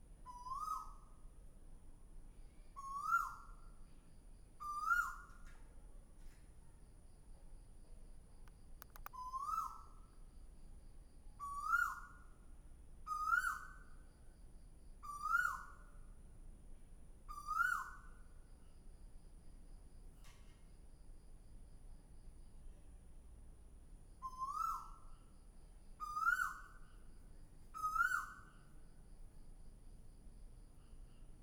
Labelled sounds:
Asian Koel (Eudynamys scolopaceus)
- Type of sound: call